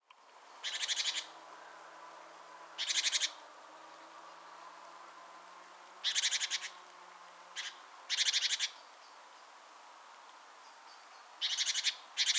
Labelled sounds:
Great Tit (Parus major)
- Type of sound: alarm call
- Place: Penne, Tarn, Occitanie, France
- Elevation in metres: 120
- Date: 2017-01-22 14:50
- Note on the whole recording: Same bird as XC354481 and XC354482. High-pass filtered (1000Hz, 12dB)